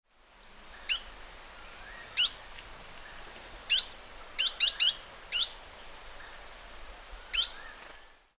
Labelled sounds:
Green-headed Tanager (Tangara seledon)
- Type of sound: canto
- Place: Parque Estadual de Intervales, Brazil
- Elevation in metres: 950
- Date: 2019-05-29 17:15